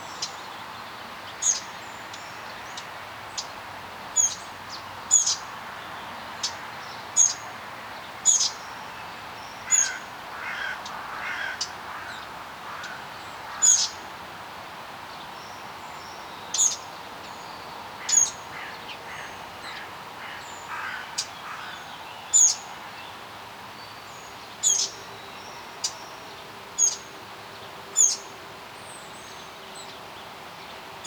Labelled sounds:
Eurasian Blackcap (Sylvia atricapilla)
- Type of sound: begging call